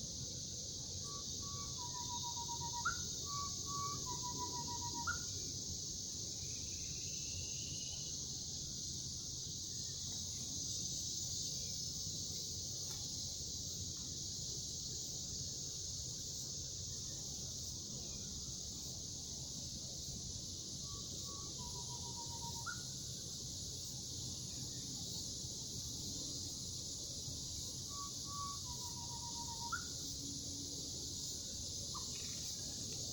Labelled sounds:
Rufous-and-white Wren (Thryophilus rufalbus)
- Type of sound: song